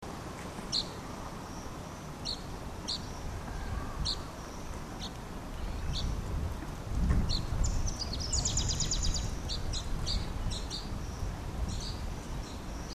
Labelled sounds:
Bronze Mannikin (Spermestes cucullata)
- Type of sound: call, song
- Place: Nyari, Nairobi, Kenya
- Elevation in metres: 1700
- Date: 2012-05-06 15:30